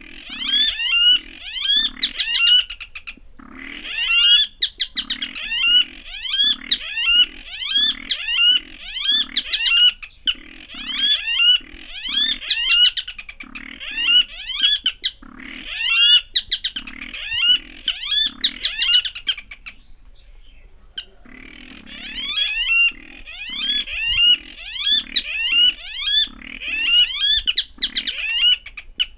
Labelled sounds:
Blackish Rail (Pardirallus nigricans)